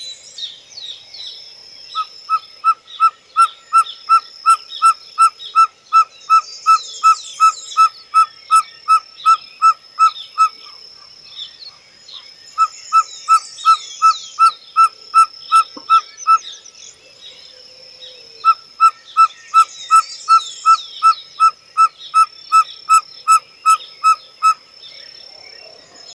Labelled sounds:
Ferruginous Pygmy Owl (Glaucidium brasilianum)
- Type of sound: song